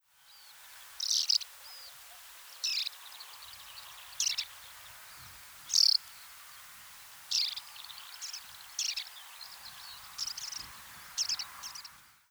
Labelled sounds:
Mediterranean Short-toed Lark (Alaudala rufescens)
- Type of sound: flight call
- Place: Isla de Lanzarote (near Soo), Las Palmas, Canary Islands, Spain
- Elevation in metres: 120
- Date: 2023-02-08 08:15